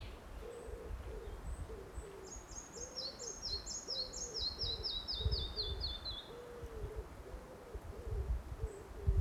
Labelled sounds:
Red-breasted Flycatcher (Ficedula parva)
- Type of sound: song
- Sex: male
- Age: adult
- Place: Berchtesgadener Land (near Schönau am Königssee), Oberbayern, Bayern, Germany
- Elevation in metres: 650
- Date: 2021-05-11 10:30